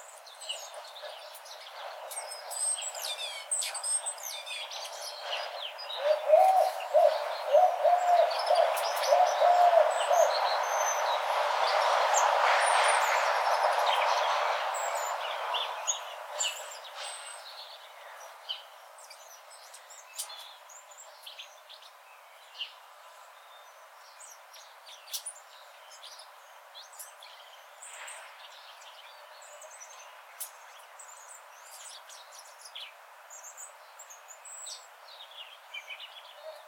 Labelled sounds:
Great Tit (Parus major)
- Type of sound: song